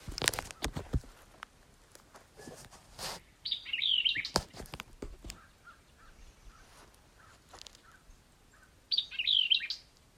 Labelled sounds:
White-eyed Vireo (Vireo griseus)
- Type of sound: song
- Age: adult
- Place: Lueders Clear Fork Cemetery, Lueders, Jones County, Texas, United States
- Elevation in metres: 480
- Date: 2020-07-04 17:00
- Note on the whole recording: Amplified. Many large deciduous trees